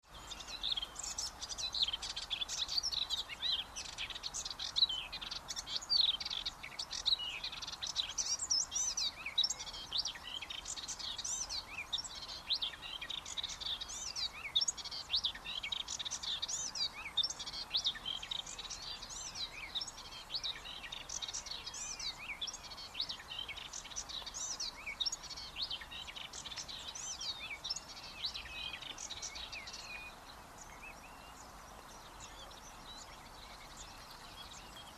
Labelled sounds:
Melodious Warbler (Hippolais polyglotta)
- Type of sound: song
- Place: Sítio de Cabanas, São Vicente, Braga, Braga, Portugal
- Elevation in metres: 150
- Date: 2020-05-14 12:05